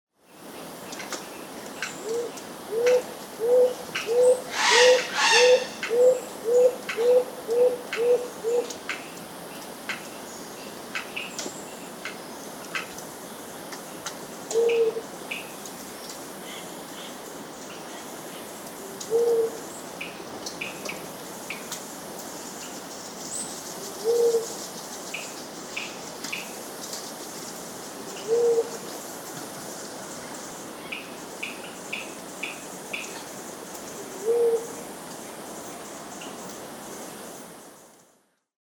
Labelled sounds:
Yellow-bibbed Fruit Dove (Ptilinopus solomonensis)
- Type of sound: call, song
- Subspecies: bistictus
- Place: Aiope headwaters, Kunua District, Autonomous Region of Bougainville, Papua New Guinea
- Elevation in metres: 1440
- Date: 2019-10-31 08:40